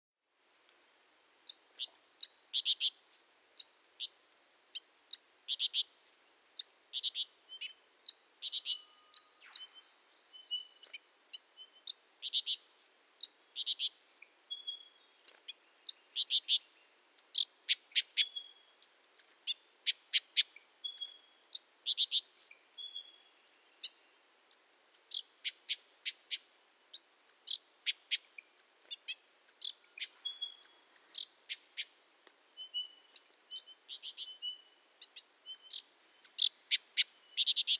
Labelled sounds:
Brown Thornbill (Acanthiza pusilla)
- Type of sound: call
- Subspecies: pusilla
- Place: Werrikimbe National Park, Australia
- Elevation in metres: 1100
- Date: 2019-07-25 08:30